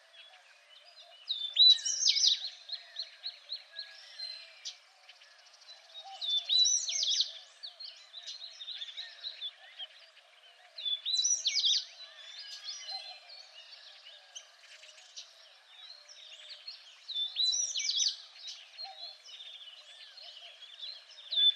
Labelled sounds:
Happy Wren (Pheugopedius felix)
- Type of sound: song